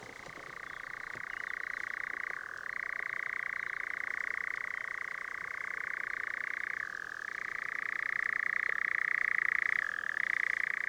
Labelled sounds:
European Nightjar (Caprimulgus europaeus)
- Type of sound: song
- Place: Rochefort-en-Yvelines, Yvelines, Île-de-France, France
- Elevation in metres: 110
- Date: 2020-05-16 21:00